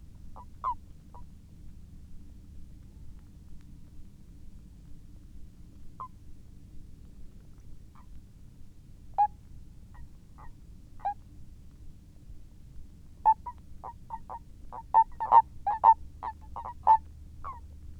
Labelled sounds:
Common Toad (Bufo bufo)
- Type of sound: advertisement call